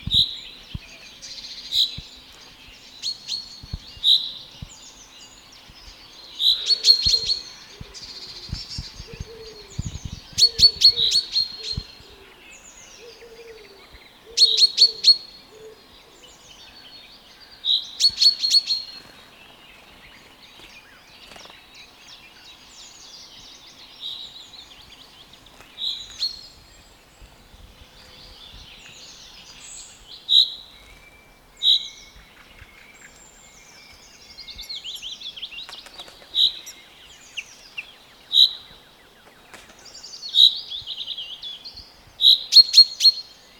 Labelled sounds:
Common Chaffinch (Fringilla coelebs)
- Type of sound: call
- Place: Falsterbo bird observatory and ringing station, Sweden
- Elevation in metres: 8
- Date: 2010-05-22 05:42